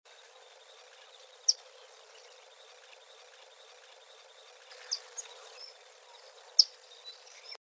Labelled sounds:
Amethyst Sunbird (Chalcomitra amethystina)
- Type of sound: call
- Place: Udekwa ranger station, Iringa, Tanzania
- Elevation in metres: 1200
- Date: 2011-10-31 06:19